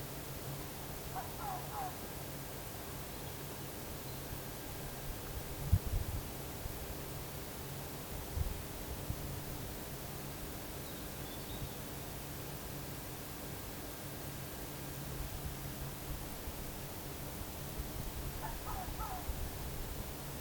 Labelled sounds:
Eurasian Eagle-Owl (Bubo bubo)
- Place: Besançon, Doubs, Bourgogne-Franche-Comté, France
- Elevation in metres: 300
- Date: 2020-11-27 00:00
- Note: Cris au milieu d'une longue séquence de chants d'un couple de grand-duc. A confirmer !